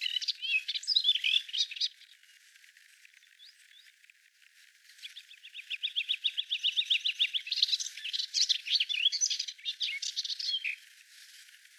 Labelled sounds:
Melodious Warbler (Hippolais polyglotta)
- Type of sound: song